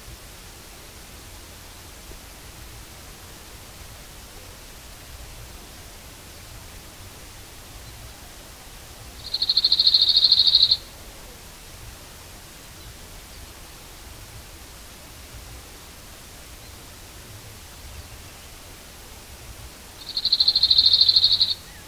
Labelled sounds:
Cirl Bunting (Emberiza cirlus)
- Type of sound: song